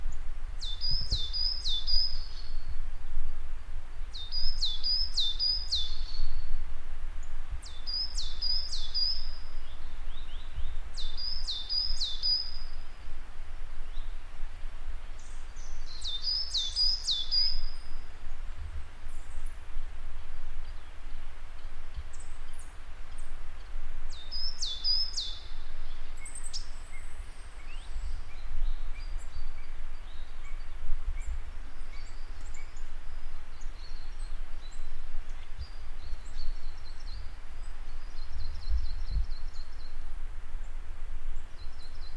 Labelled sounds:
Coal Tit (Periparus ater)
- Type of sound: song
- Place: Gmina Bukowsko, sanocki, Województwo podkarpackie, Poland
- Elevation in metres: 700
- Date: 2018-04-24 10:00